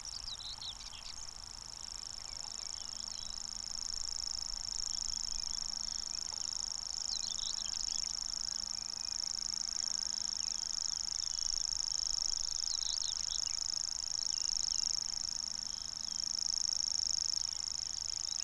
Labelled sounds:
Common Grasshopper Warbler (Locustella naevia)
- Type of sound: song